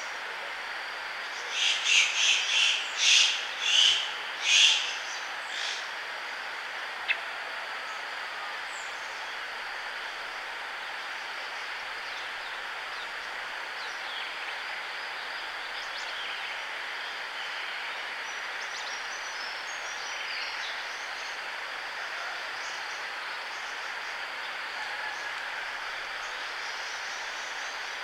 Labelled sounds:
Blue Bird-of-paradise (Paradisaea rudolphi)
- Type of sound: song